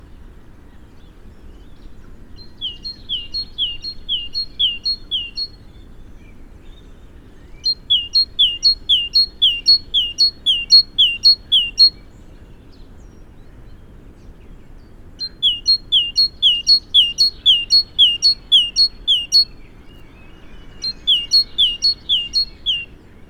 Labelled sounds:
Great Tit (Parus major)
- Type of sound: song
- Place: Dervaig, Argyll and Bute, Scotland, United Kingdom
- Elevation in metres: 0
- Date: 2013-04-15 07:40